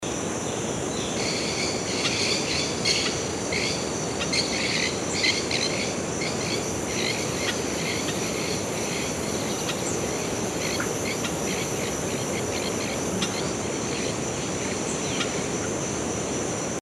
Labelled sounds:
Maroon-tailed Parakeet (Pyrrhura melanura)
- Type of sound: flight call
- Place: Morona-Santiago: e-slope Cord. de Cutucú: Uuntsuants, Ecuador
- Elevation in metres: 600
- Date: 2002-01-18 13:28